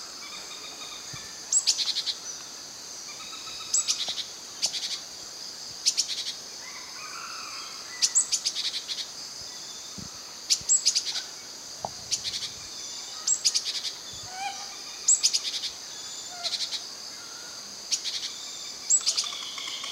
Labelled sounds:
Cinereous Tit (Parus cinereus)
- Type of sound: call